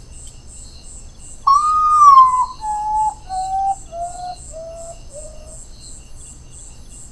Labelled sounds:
Common Potoo (Nyctibius griseus)
- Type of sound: song
- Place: Botucatu, São Paulo, Brazil
- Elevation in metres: 850
- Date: 2018-12-25 23:00